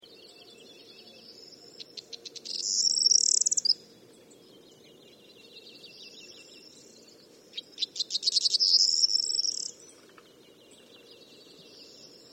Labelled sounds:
Corn Bunting (Emberiza calandra)
- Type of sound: song
- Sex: male
- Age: adult
- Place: Estaràs, La Segarra, Catalunya, Spain
- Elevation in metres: 600
- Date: 2022-04-03 10:30